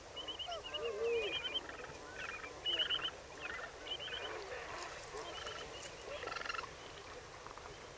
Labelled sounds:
Great Egret (Ardea alba)
- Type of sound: flight call
- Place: Tsagaan Burgaasanii Hüryee, Zereg, Khovd, Mongolia
- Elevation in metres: 1100
- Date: 2022-09-02 17:30